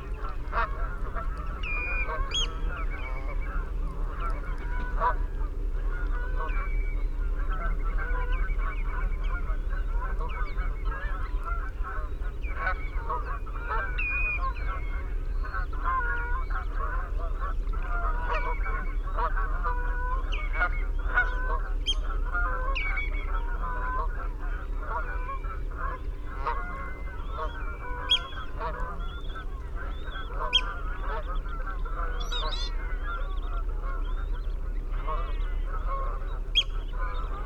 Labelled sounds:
Canada Goose (Branta canadensis)
- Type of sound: call